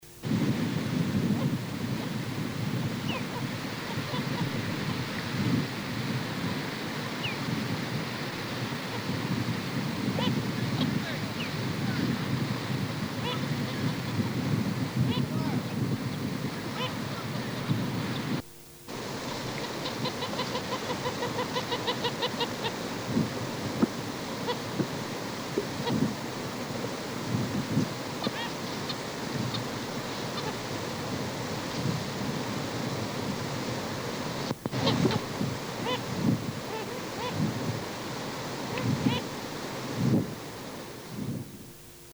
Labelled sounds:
Wilson's Phalarope (Phalaropus tricolor)
- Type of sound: call
- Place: Lima: Ventanilla beach, Peru
- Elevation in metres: 0
- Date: 1983-09-09